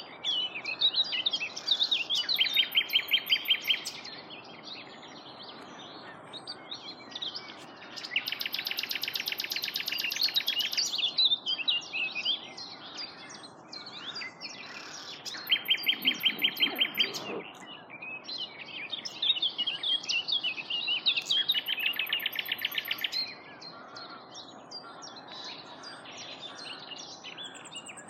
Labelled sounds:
Common Nightingale (Luscinia megarhynchos)
- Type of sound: song